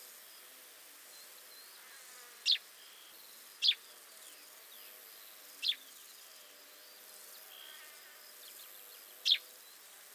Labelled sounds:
Eurasian Tree Sparrow (Passer montanus)
- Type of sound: call